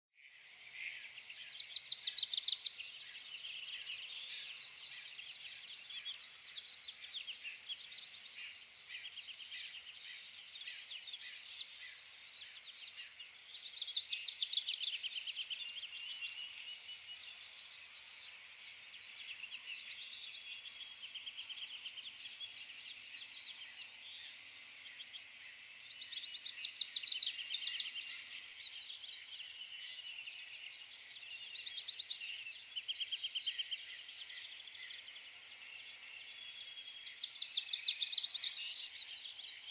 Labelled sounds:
Wilson's Warbler (Cardellina pusilla)
- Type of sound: song
- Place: Hilltop Park, Chula Vista, San Diego County, California, United States
- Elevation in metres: 40
- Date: 2013-04-24 08:42